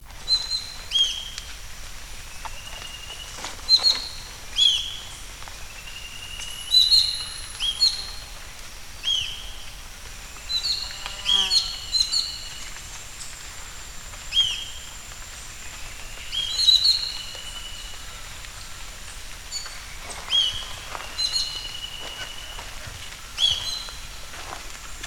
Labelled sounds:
Red-billed Pied Tanager (Lamprospiza melanoleuca)
- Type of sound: call
- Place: Carajás, Aguas Claras area, Pará, Brazil
- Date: 2005-01-13 10:00
- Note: ID certainty 100%. (Archiv. tape 353 side A track 39 seq. A)